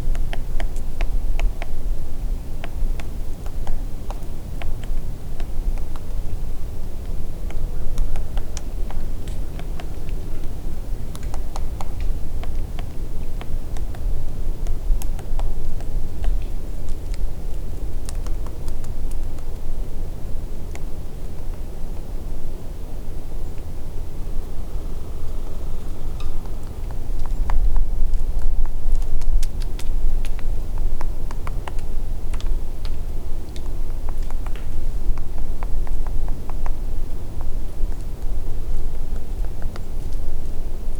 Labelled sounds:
Hairy Woodpecker (Leuconotopicus villosus)
- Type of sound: call